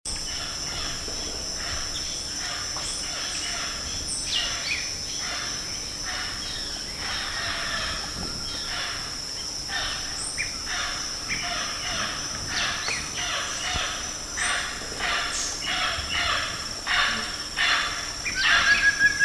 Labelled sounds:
Southern Mealy Amazon (Amazona farinosa)
- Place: PNN Chiribiquete, cunaré- Amú, Colombia
- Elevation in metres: 350
- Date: 2001-01-02